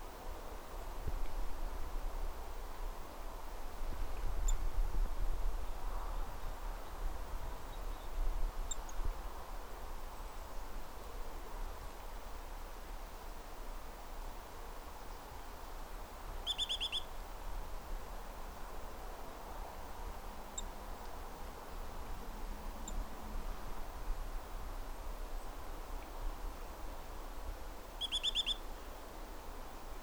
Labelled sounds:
Eurasian Nuthatch (Sitta europaea)
- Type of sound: call